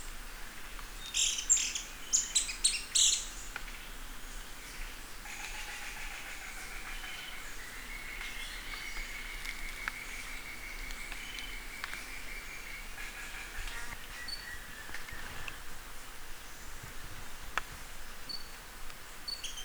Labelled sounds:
Flavescent Flycatcher (Myiophobus flavicans)
- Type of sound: song